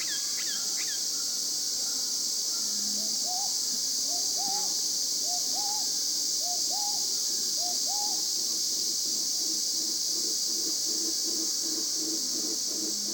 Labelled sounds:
Sultan's Cuckoo-Dove (Macropygia doreya)
- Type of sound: song